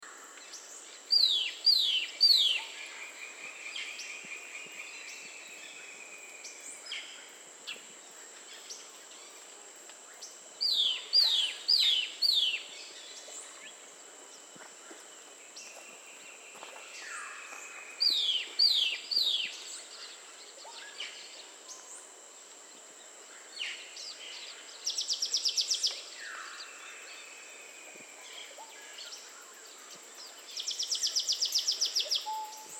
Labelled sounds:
Pale-eyed Blackbird (Agelasticus xanthophthalmus)
- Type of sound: song
- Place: South of Atalaya along road '5S', Junín, Peru
- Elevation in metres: 240
- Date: 2013-09-28 08:08
- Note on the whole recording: Great surprise, new location! Bird well seen in, think, an artifical pond. Drowned forest, dikes. Coordinates exact. Highpass 300Hz, volume up